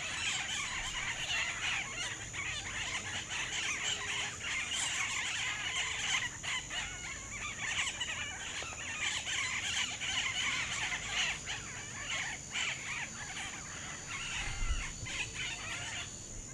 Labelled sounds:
Blue-crowned Parakeet (Thectocercus acuticaudatus)